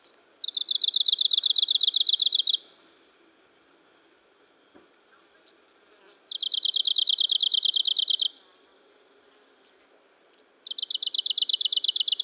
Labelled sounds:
Arctic Warbler (Phylloscopus borealis)
- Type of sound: call, song
- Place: Kabansk, Kabansky District, Buryatiya Republits, Russian Federation
- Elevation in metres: 460
- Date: 2019-06-21 05:00